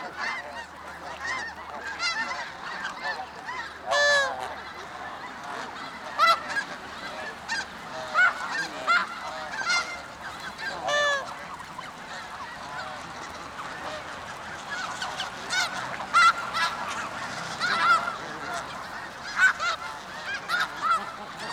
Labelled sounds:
Snow Goose (Anser caerulescens)